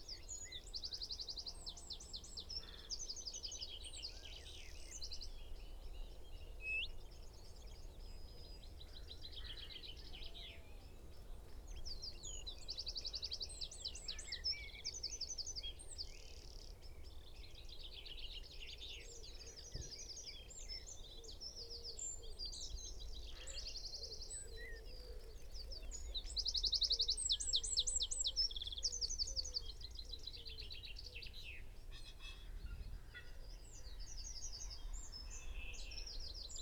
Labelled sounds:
Willow Warbler (Phylloscopus trochilus)